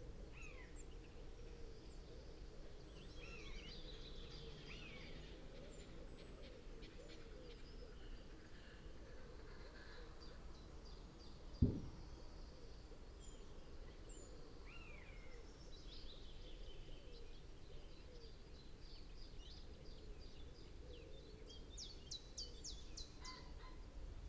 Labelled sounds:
Common Buzzard (Buteo buteo)